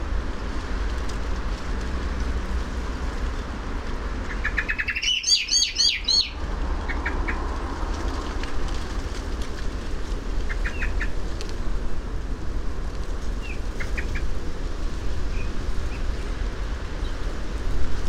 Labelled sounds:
Common Blackbird (Turdus merula)
- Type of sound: call, flight call
- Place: Ireland (near Cobh), Cork, County Cork, Ireland
- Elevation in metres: 30
- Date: 2021-02-05 8:00
- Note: Fight alarm/thrill - often given by the species when flushed, although it is probable that this vocalisation arises from other circumstances also, as it is detected most mornings by our semi-permanent recording setup. Passively-recorded with a Dodotronic Hi-Sound Stereo Parabola + Olympus LS-12 recorder, set to record throughout the day, pointing at a bird feeding station in a privately-owned garden